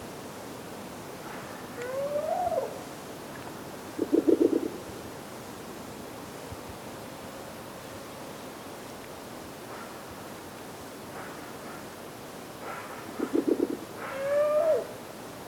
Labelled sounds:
Tawny-browed Owl (Pulsatrix koeniswaldiana)